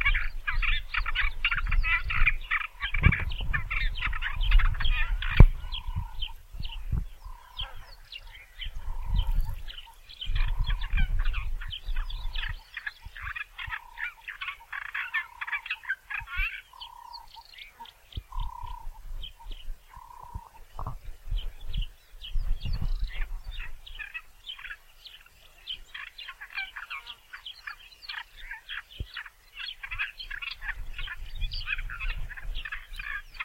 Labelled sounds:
Olive-tree Warbler (Hippolais olivetorum)
- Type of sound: song